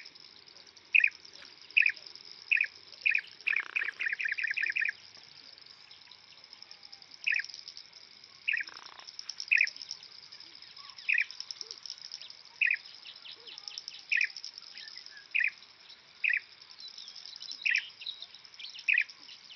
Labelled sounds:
Little Rush Warbler (Bradypterus baboecala)
- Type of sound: song